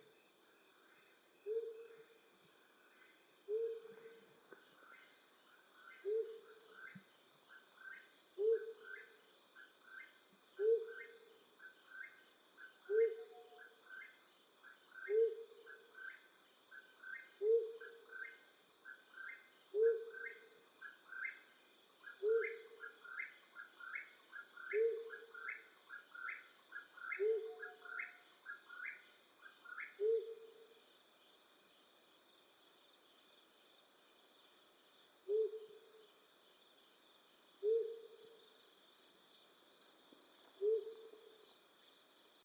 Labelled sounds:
Flammulated Owl (Psiloscops flammeolus)
- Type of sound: song